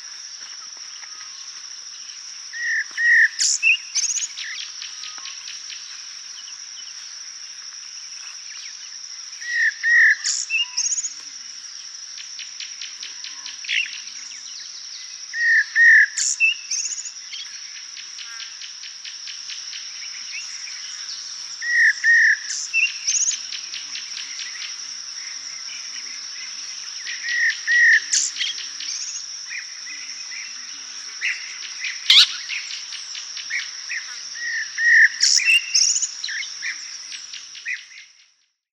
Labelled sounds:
Bare-eyed Thrush (Turdus tephronotus)